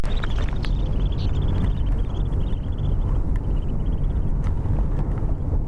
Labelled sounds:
Snow Bunting (Plectrophenax nivalis)
- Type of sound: call
- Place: Arrondissement Brugge (near Brugge), West-Vlaanderen, Vlaams Gewest, Belgium
- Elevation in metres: 0
- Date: 2022-12-18 11:00